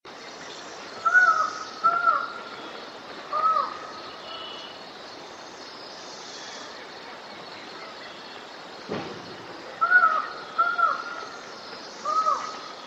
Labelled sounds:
Buckley's Forest Falcon (Micrastur buckleyi)
- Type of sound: song
- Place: Wildsumaco, 5km NW Guagua Sumaco, Napo, Ecuador
- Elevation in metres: 1500
- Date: 2010-08-17 5:50